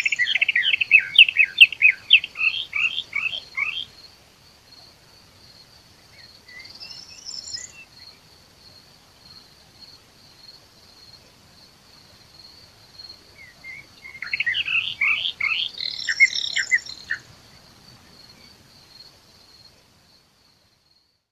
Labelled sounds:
Eastern Orphean Warbler (Curruca crassirostris)
- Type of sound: song